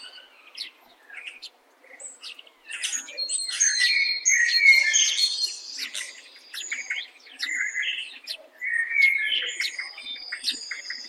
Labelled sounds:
Common Starling (Sturnus vulgaris)